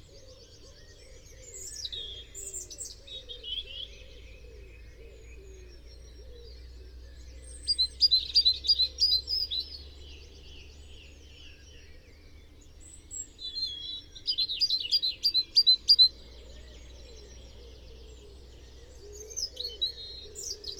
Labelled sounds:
Great Tit (Parus major)
- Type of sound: song